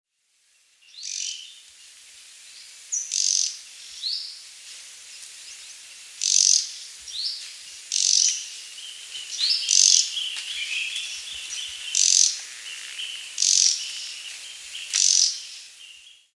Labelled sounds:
Taiga Flycatcher (Ficedula albicilla)
- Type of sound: call
- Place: Hlawgah park, Myanmar
- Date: 2004-01-03